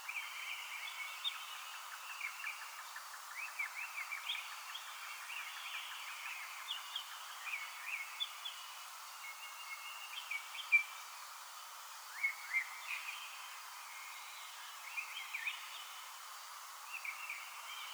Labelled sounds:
Black-breasted Thrush (Turdus dissimilis)
- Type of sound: song